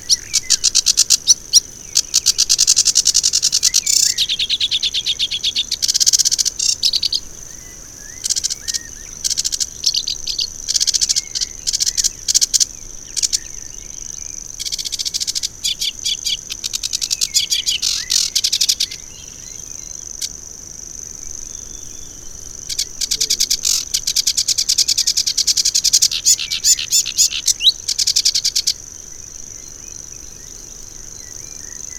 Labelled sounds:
Sedge Warbler (Acrocephalus schoenobaenus)
- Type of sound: song